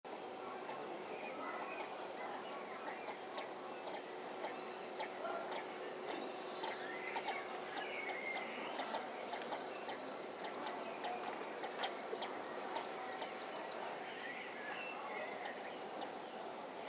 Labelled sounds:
Northern Shoveler (Spatula clypeata)
- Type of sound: flight call, nocturnal flight call
- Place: Ida Gerhard, Netherlands
- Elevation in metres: 10
- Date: 2020-04-19 05:41